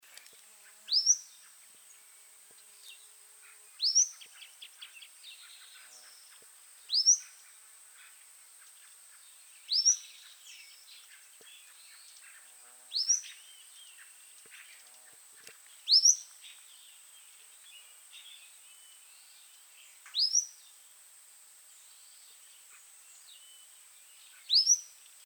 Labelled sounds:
Cordilleran Flycatcher (Empidonax occidentalis)
- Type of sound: call
- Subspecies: hellmayri
- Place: Mesa El Campanero, Yécora, Sonora, Mexico
- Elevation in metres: 2100
- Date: 2006-07-10 09:45
- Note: "male position notes" (Johnson) or wee-seet (Pieplow)